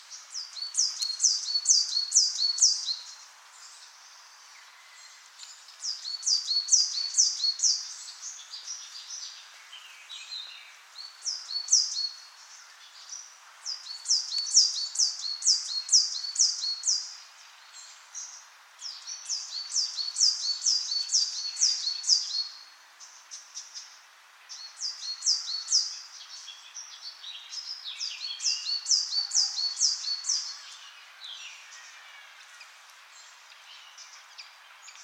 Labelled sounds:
Coal Tit (Periparus ater)
- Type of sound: song
- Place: Calçada de Monte Castro, São Vicente, Braga, Portugal
- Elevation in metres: 180
- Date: 2024-03-05 11:02